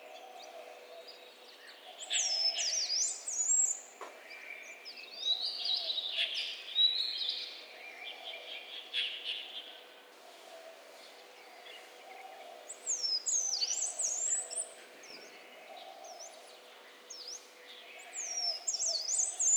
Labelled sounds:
Yellow-browed Warbler (Phylloscopus inornatus)